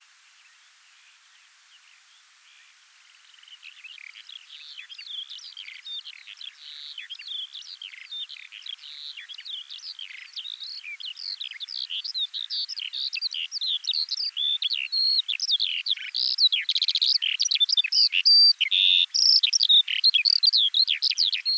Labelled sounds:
Eurasian Skylark (Alauda arvensis)
- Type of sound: song
- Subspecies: dulcivox
- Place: Balyksor lake, Aqmola province, Kazakhstan
- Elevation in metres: 340
- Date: 2013-05-08 06:00